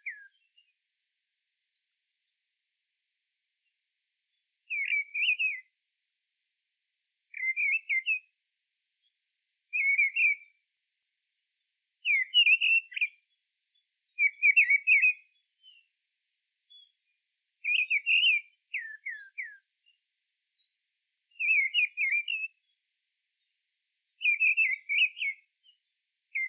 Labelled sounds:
Mistle Thrush (Turdus viscivorus)
- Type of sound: song